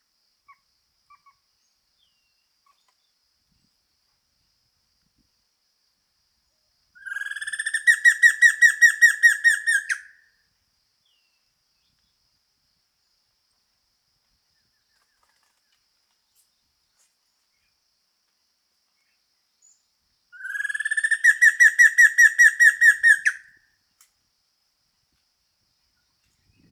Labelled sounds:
Giant Antshrike (Batara cinerea)
- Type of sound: song